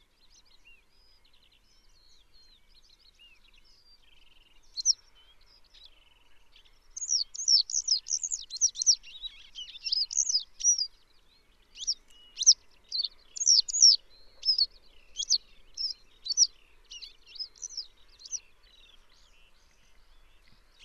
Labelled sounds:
Western Yellow Wagtail (Motacilla flava)